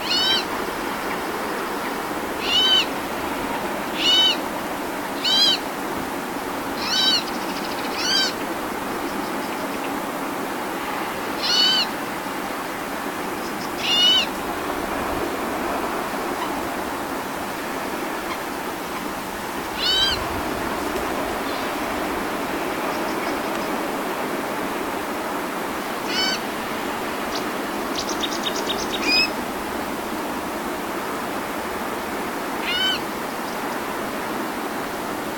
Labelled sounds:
Water Rail (Rallus aquaticus)
- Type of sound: alarm call